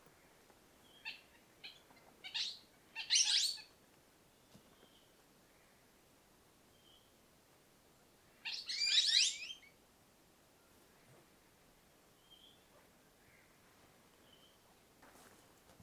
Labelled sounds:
Scimitar-winged Piha (Lipaugus uropygialis)
- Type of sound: posible lek
- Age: adult
- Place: Coroico (near Bella Vista), Nor Yungas, La Paz Department, Bolivia
- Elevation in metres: 2300
- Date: 2017-07-29 08:30